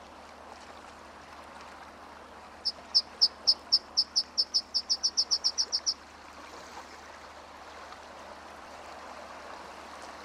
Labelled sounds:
European Rock Pipit (Anthus petrosus)
- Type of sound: song
- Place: Îles Chausey, Granville, Manche, Normandie, France
- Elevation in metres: 10
- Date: 2022-05-13 08:00